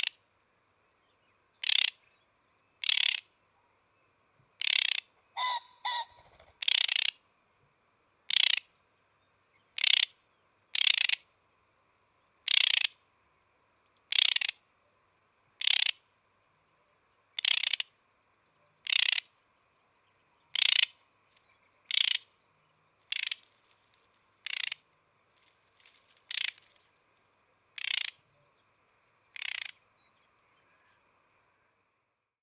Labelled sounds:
Oriental Reed Warbler (Acrocephalus orientalis)
- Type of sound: call